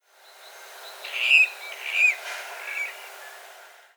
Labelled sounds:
Water Rail (Rallus aquaticus)
- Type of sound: flight call
- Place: Tychy Hetmańska (near Tychy), Tychy, śląskie, Poland
- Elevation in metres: 260
- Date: 2019-04-07 04:00